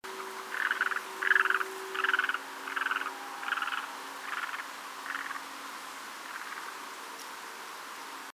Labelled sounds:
Great Egret (Ardea alba)
- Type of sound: alarm call, flight call
- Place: Gmina Grodzisk Mazowiecki (near Nowe Izdebno), Grodzisk Mazowiecki County, Masovian Voivodeship, Poland
- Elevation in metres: 90
- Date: 2013-09-28 16:17
- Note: adult bird